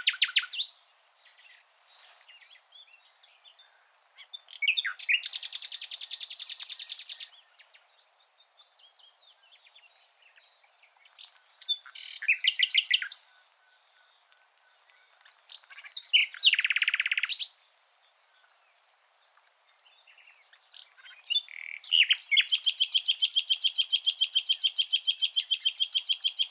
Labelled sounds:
Common Nightingale (Luscinia megarhynchos)
- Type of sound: song